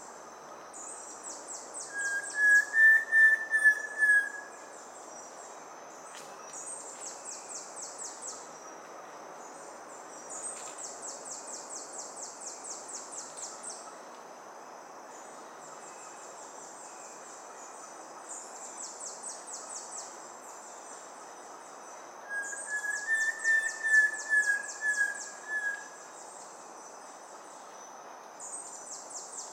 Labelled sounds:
Streak-chested Antpitta (Hylopezus perspicillatus)
- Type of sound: song